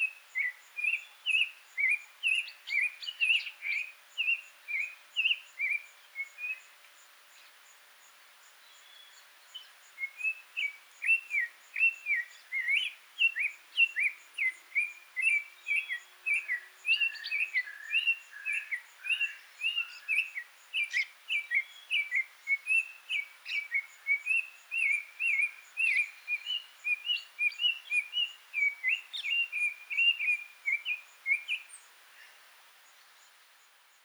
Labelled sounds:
African Thrush (Turdus pelios)
- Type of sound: song